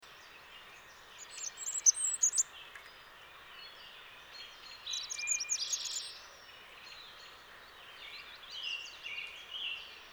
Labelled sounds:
Blackburnian Warbler (Setophaga fusca)
- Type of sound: call, song
- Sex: male
- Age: adult
- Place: Elsen's Hill, DuPage County, Illinois, United States
- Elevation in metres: 240
- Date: 2020-05-15 15:32